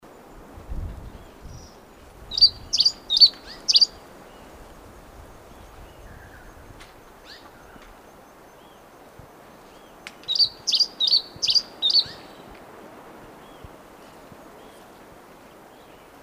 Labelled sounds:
Grey-hooded Sierra Finch (Phrygilus gayi)
- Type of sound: song
- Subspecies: gayi
- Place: Reserva Nacional Altos de Lircay, VII Region., Chile
- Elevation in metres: 1700
- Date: 2008-11-01 16:00